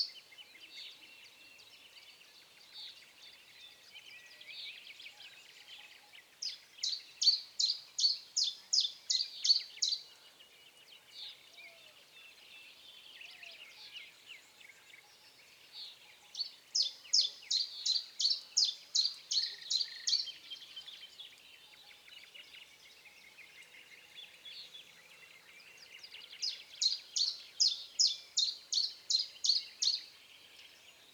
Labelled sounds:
Common Chiffchaff (Phylloscopus collybita)
- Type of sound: song